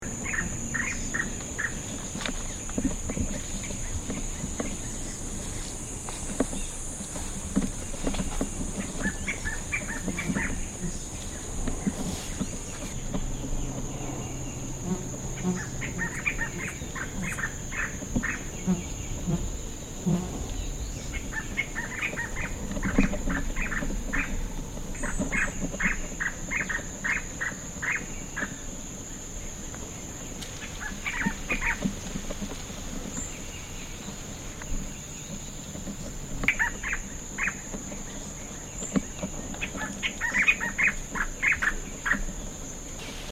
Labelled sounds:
Jet Antbird (Cercomacra nigricans)
- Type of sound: call
- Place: Old Gamboa Road, Panama Province, Panama
- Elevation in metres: 100
- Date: 2007-01-01 10:00
- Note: A few clumsy clunks; it was a very active flock!